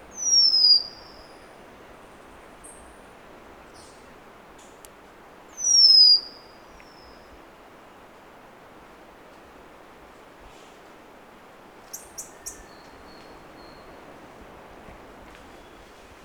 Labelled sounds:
Antillean Euphonia (Chlorophonia musica)
- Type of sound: call